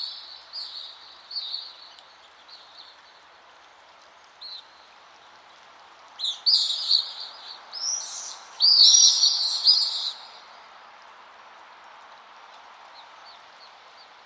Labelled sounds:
Pallid Swift (Apus pallidus)